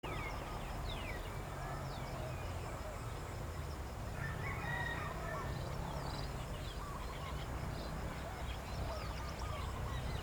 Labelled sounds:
Red Junglefowl (Gallus gallus)
- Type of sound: song
- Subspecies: spadiceus
- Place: Tambon Mae Win, อำเภอ แม่วาง, Chang Wat Chiang Mai, Thailand
- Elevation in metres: 420
- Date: 2018-11-18 11:00